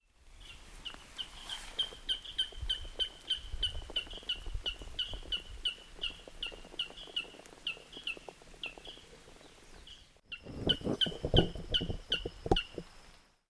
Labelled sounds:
Paint-billed Crake (Neocrex erythrops)
- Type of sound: call
- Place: Islas Galápagos, Ecuador
- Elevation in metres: 500
- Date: 2016-08-06 08:30
- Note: Calling from very close on edge of rank vegetation just below Media Luna car park. Another Paint-billed Crake seen nearby. Used playback; came close and kept calling but not seen. ID based on comparison with XC recordings